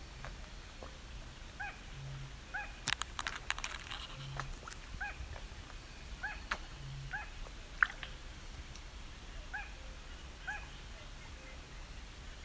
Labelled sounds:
Little Crake (Zapornia parva)
- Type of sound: song